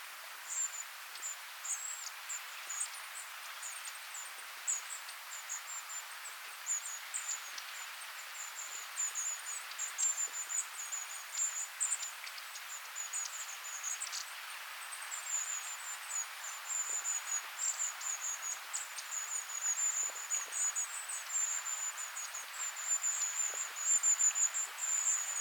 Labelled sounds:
Long-tailed Tit (Aegithalos caudatus)